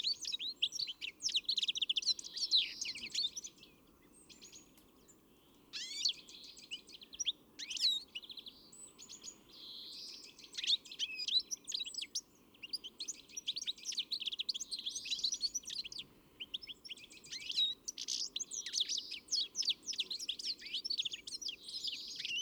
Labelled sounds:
European Goldfinch (Carduelis carduelis)
- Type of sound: song